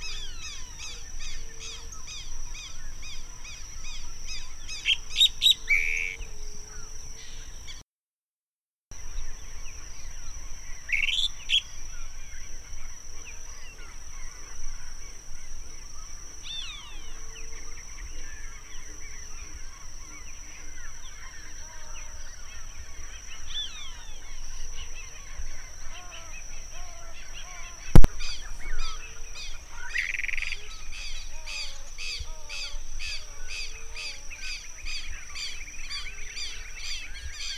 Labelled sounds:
Chalk-browed Mockingbird (Mimus saturninus)
- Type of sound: song